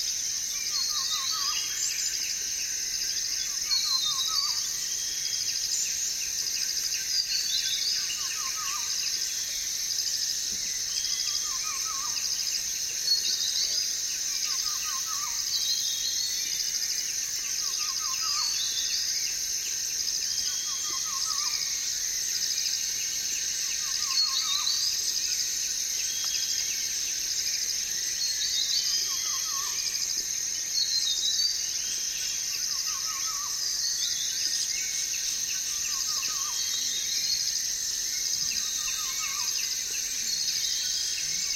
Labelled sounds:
Dark-throated Oriole (Oriolus xanthonotus)
- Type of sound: song